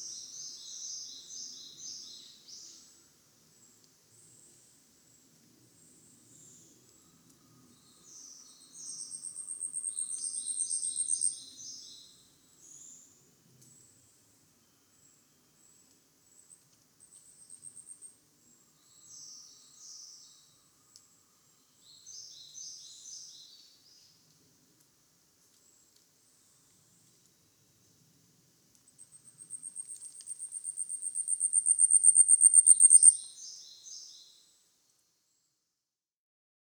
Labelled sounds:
Asian Stubtail (Urosphena squameiceps)
- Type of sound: song